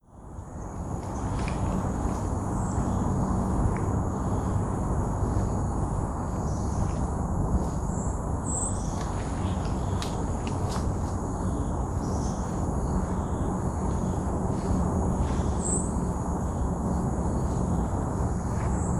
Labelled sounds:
Eyebrowed Thrush (Turdus obscurus)
- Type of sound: call
- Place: Dairy Farm Nature Park, Singapore
- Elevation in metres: 50
- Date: 2015-01-01 17:00